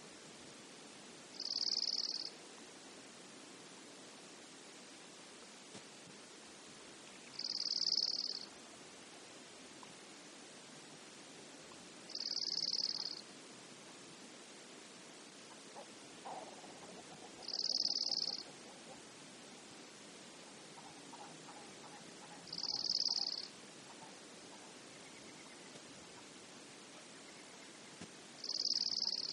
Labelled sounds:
Dark-eyed Junco (Junco hyemalis)
- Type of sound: song